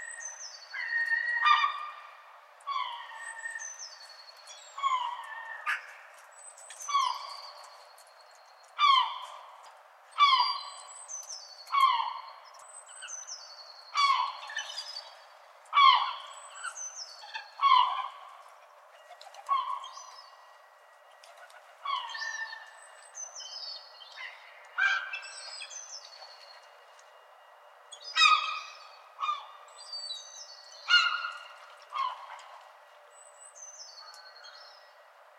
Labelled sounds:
European Herring Gull (Larus argentatus)